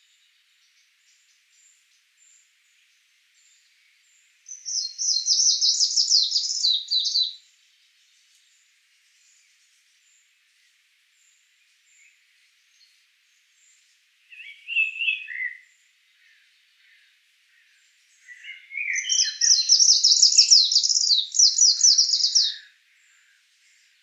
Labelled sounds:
Greenish Warbler (Phylloscopus trochiloides)
- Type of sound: song